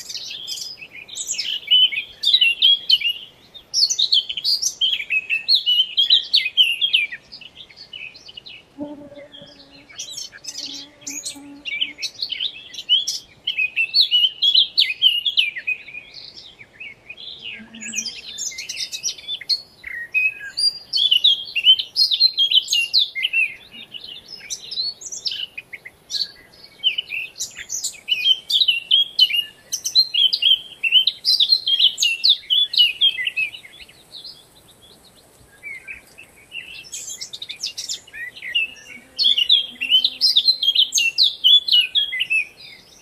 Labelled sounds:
Eurasian Blackcap (Sylvia atricapilla)
- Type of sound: song